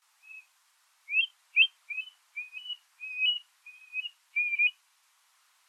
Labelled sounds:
Eurasian Stone-curlew (Burhinus oedicnemus)
- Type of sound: nocturnal flight call
- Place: Arrondissement de Bayonne (near Urrugne), Pyrénées-Atlantiques, Nouvelle-Aquitaine, France
- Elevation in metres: 20
- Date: 2022-03-28 04:30